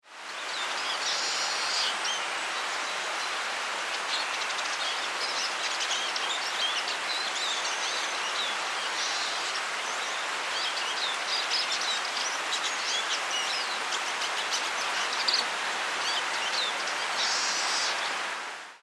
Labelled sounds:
Eurasian Siskin (Spinus spinus)
- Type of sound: call, flight call
- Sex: female, male
- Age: adult, juvenile
- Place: Camiño Paraxo Bertamiráns, Ames, Galicia, Spain
- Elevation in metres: 30
- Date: 2022-01-16 09:30
- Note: A flock feeding from American sweetgum seeds (Liquidambar styraciflua)